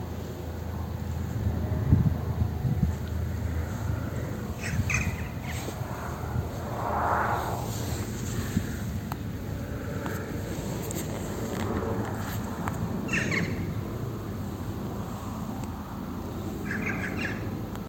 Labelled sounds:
Western Jackdaw (Coloeus monedula)